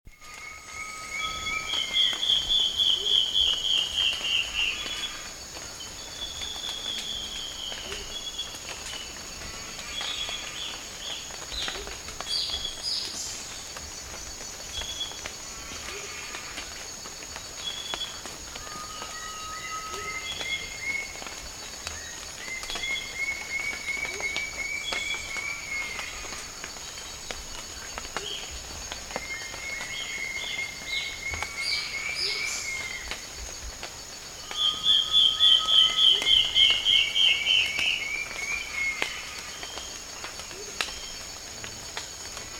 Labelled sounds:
Black-faced Antbird (Myrmoborus myotherinus)
- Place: PNN Chiribiquete, cunaré- Amú, Colombia
- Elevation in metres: 350
- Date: 2001-01-02